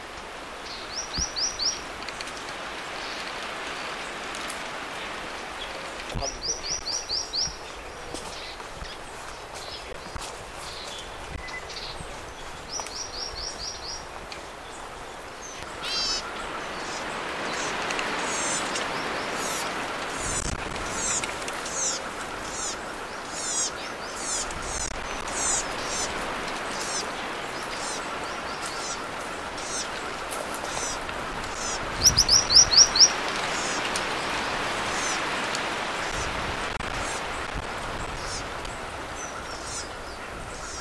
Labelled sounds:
White-browed Gnatcatcher (Polioptila bilineata)
- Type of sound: call, song
- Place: Bosque de Pomac, Lambayeque, Peru
- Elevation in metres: 80
- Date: 2014-05-13 11:00